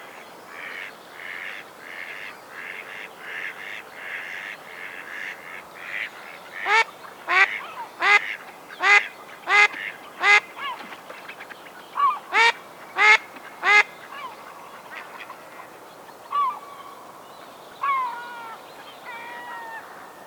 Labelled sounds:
Mallard (Anas platyrhynchos)